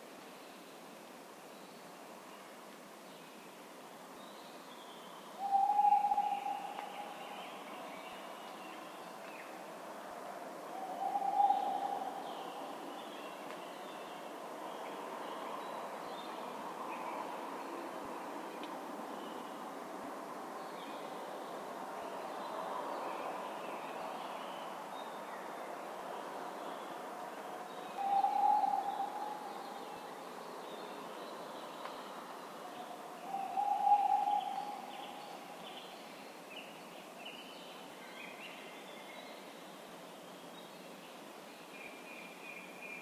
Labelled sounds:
Tawny Owl (Strix aluco)
- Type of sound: song